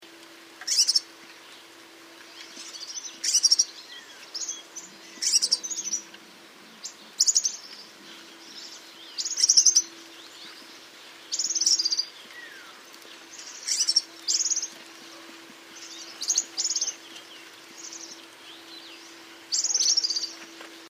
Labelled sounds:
European Serin (Serinus serinus)
- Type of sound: call
- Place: Embassament d'Utxesa-Secà-canyissar, Spain
- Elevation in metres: 150
- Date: 2011-03-20 10:00